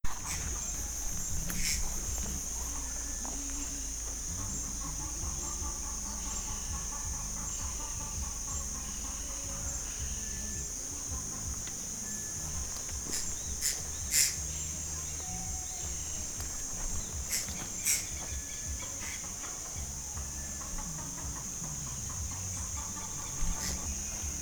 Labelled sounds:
Thrush-like Wren (Campylorhynchus turdinus)
- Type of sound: call
- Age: adult
- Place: Estreito, Maranhão Fazenda Monte pio, Brazil
- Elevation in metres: 240
- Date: 2023-07-08 18:04
- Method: in the hand